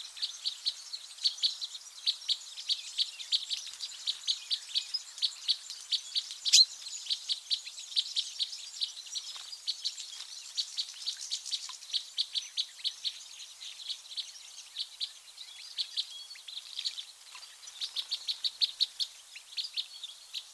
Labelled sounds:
Red Crossbill (Loxia curvirostra)